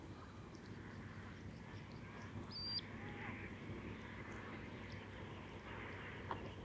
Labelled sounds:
Common Sandpiper (Actitis hypoleucos)
- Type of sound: call, flight call
- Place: Hyères, Var, Provence-Alpes-Côte d'Azur, France
- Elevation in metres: 0
- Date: 2017-09-10 07:30